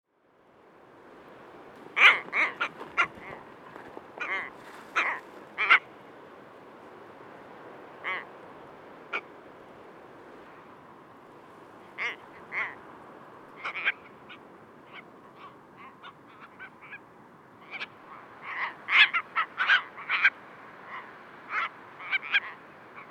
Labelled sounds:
Red-tailed Tropicbird (Phaethon rubricauda)
- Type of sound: call
- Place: Nosy Ve, Madagascar
- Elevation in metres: 0
- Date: 2015-11-06 12:19